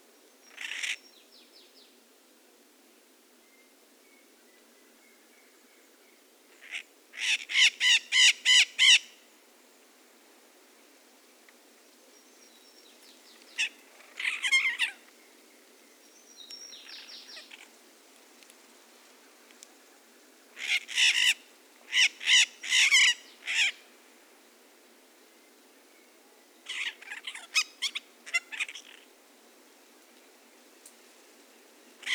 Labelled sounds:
Blue-winged Macaw (Primolius maracana)